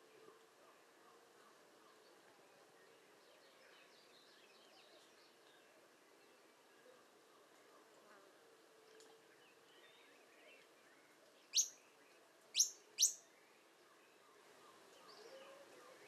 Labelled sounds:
Sulphur-bellied Flycatcher (Myiodynastes luteiventris)
- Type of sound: call